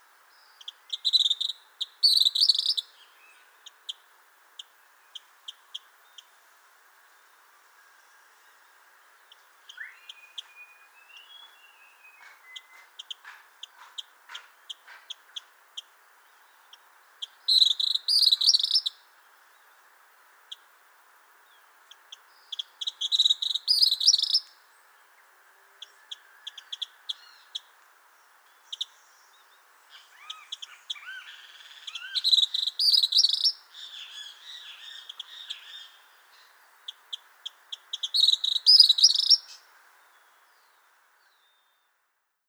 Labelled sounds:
Tropical Kingbird (Tyrannus melancholicus)